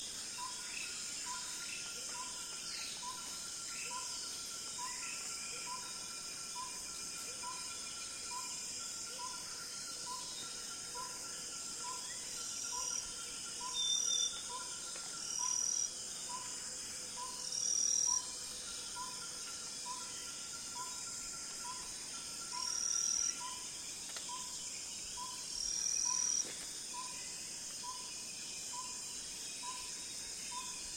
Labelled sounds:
Red-rumped Tinkerbird (Pogoniulus atroflavus)
- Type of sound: song
- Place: Parc National du Banco, Ivory Coast
- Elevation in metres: 30
- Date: 2016-11-19 08:00